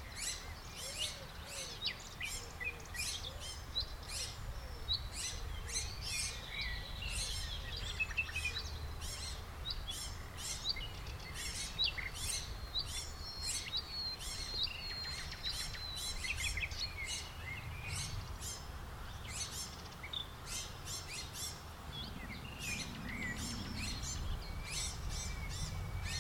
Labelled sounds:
Iberian Magpie (Cyanopica cooki)
- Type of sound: call